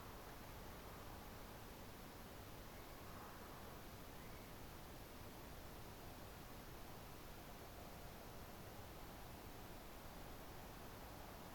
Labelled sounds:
Little Grebe (Tachybaptus ruficollis)
- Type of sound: nocturnal flight call
- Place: Clevedon, North Somerset, England, United Kingdom
- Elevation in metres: 10
- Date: 2020-07-30 00:40